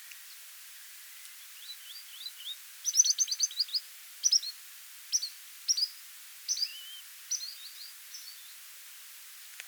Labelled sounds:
Spotted Sandpiper (Actitis macularius)
- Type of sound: alarm call, call, flight call
- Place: Topolobampo, Ahome, Sinaloa, Mexico
- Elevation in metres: 40
- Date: 2020-03-04 08:00
- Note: PARÁBOLA MA1Len 13 en Tascam DR-40x